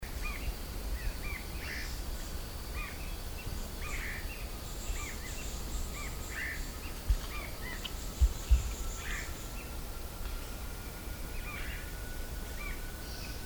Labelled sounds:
Cryptic Antthrush (Chamaeza meruloides)
- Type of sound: song
- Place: Parque Nacional Itatiaia (Hotel Simon), Rio de Janeiro, Brazil
- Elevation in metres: 1080
- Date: 2004-02-19